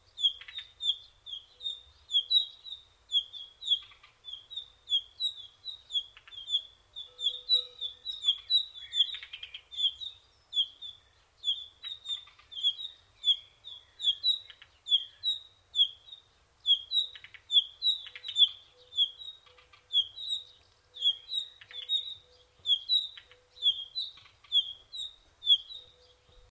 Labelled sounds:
Blue Rock Thrush (Monticola solitarius)
- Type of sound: alarm call